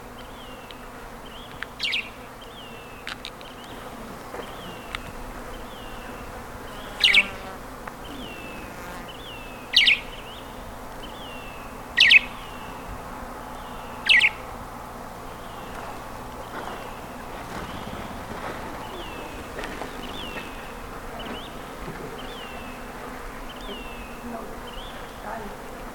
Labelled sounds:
Crissal Thrasher (Toxostoma crissale)
- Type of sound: alarm call
- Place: Hole-in-the-Wall Picnic Area, San Bernardino County, California, United States
- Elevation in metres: 1300
- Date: 2019-05-12 14:50
- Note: Possible alarm calls made while the thrasher was moving about with great agitation in the presence of a snake. We suspect the bird had a nest in the area, altough we didn't see one. Recorded at a range of about 5-15 meters. Equipment: Sony PCM-M10 and a Sennheiser ME67. Edits: trimmed and normalized to -3 dB